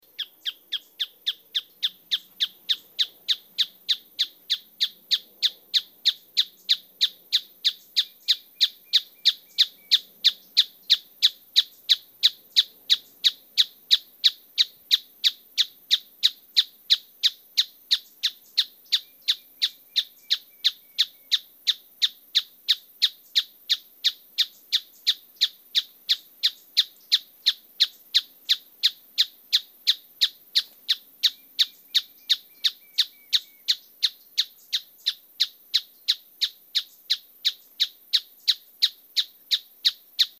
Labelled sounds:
Rock Tapaculo (Scytalopus petrophilus)
- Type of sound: song
- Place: Serra da Cambota, Barão de Cocais, Minas Gerais, Brazil
- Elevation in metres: 1100
- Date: 2012-03-23 17:55